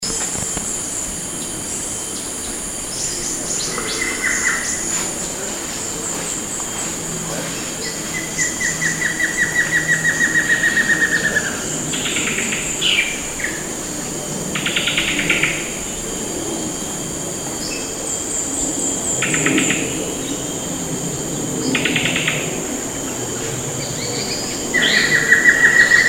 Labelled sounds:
Scarlet-rumped Trogon (Harpactes duvaucelii)
- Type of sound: call, song
- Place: Johor, Panti Forest Reserve, Bunker Trail, cKm5, Malaysia
- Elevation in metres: 50
- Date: 2016-08-24 10:00
- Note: I am looking for an ID on the background species with the rapid 5-6 note chew-chew-chew that is repeated several times after the trogon sings